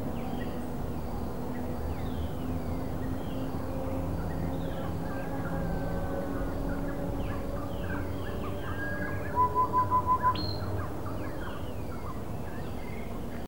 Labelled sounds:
Niceforo's Wren (Thryophilus nicefori)
- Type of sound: song